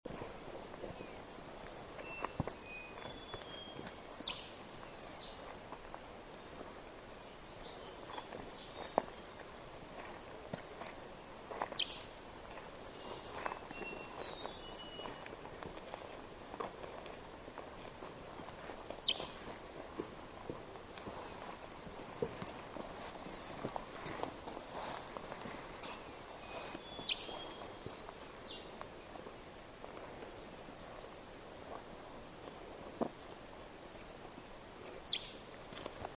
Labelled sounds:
Papuan Grassbird (Cincloramphus macrurus)
- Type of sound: call
- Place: Bailey bridge, below Tari Gap, Southern Highlands, Papua New Guinea
- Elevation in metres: 2500
- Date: 2013-07-14 11:00